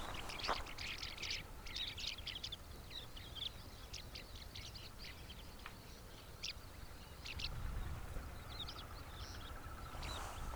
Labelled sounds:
Mongolian Short-toed Lark (Calandrella dukhunensis)
- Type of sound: call, flight call
- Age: adult
- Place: Sreenagar Upazila (near Kabutorkhola), Munshiganj District, Dhaka Division, Bangladesh
- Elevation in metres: 0
- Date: 2024-03-23 11:30
- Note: Identified from photos